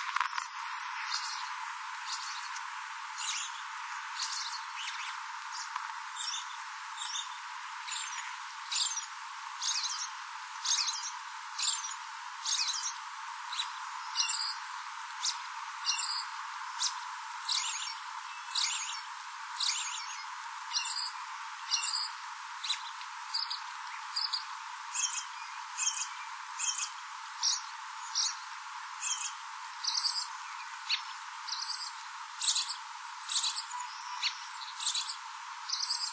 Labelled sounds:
American Robin (Turdus migratorius)
- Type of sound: Song